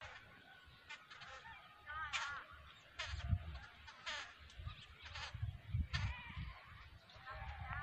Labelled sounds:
Arrow-marked Babbler (Turdoides jardineii)
- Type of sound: call
- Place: Kuku, Loitokitok, near kuku mix secondary school, Kenya
- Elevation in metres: 1500
- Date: 2020-08-13 17:21
- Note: in cultivations